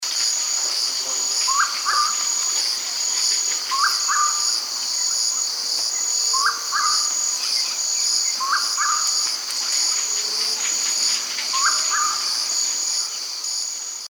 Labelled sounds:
Plain-tailed Nighthawk (Nyctiprogne vielliardi)
- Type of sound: song
- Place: Pirapora, MG. Rio das Velhas, Brazil
- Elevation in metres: 540
- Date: 2002-02-11 19:37
- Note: Bird was apparently perched in vegetation beside the river